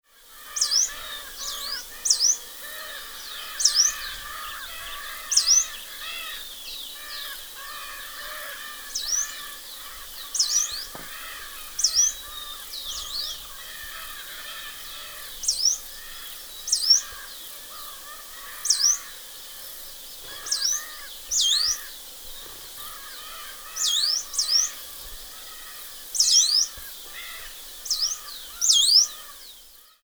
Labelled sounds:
Swallow-tailed Hummingbird (Eupetomena macroura)
- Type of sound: dawn song
- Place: Estação Biológica de Canudos, Brazil
- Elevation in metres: 500
- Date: 2019-03-17 05:25